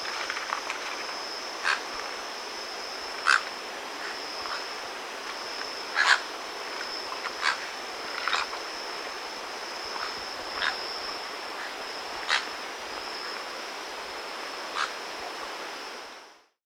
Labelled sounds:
White-headed Wren (Campylorhynchus albobrunneus)
- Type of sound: call